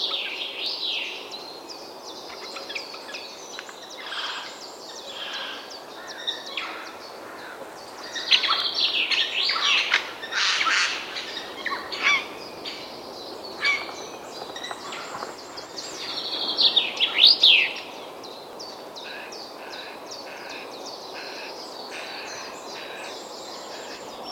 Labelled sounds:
Eurasian Jay (Garrulus glandarius)